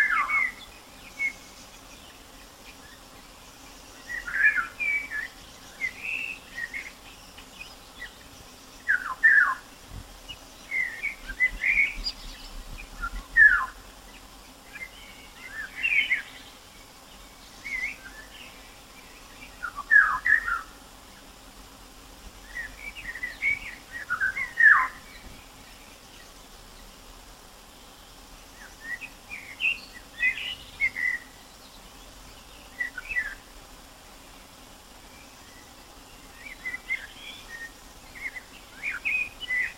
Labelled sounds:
Eurasian Golden Oriole (Oriolus oriolus)
- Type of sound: song